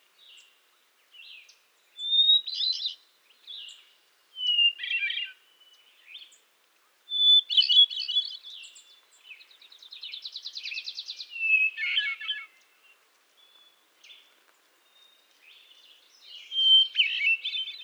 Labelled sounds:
Hermit Thrush (Catharus guttatus)
- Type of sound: song